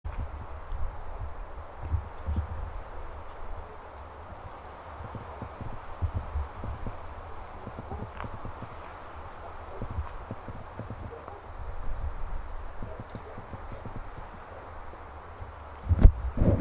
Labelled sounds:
Short-toed Treecreeper (Certhia brachydactyla)
- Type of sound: call
- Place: refugio de la serpiente, estepa, Sevilla, Andalucía, Spain
- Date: 2015-01-10
- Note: Near the night. Mountains wiht forest of Pinus alepensis. Casi de noche. Montañas con bosque de Pinus Alepensis